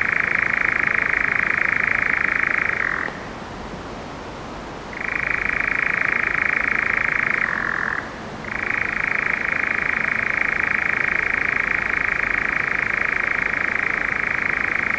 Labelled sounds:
European Nightjar (Caprimulgus europaeus)
- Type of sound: song